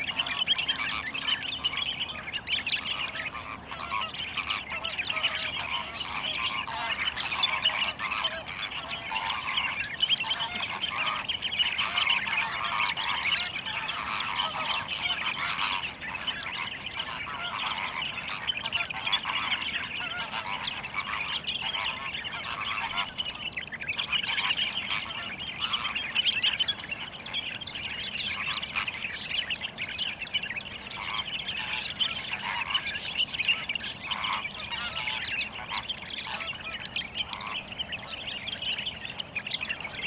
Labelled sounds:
Greater Flamingo (Phoenicopterus roseus)
- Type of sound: call